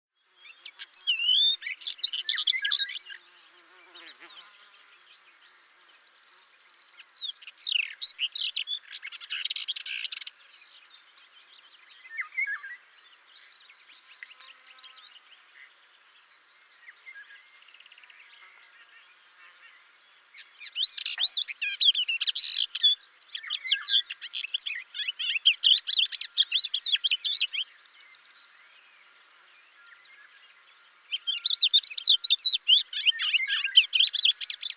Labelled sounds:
Thekla's Lark (Galerida theklae)
- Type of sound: song
- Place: São João Baptista, Castelo de Vide, Portalegre, Portugal
- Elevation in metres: 320
- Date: 2018-05-07 10:30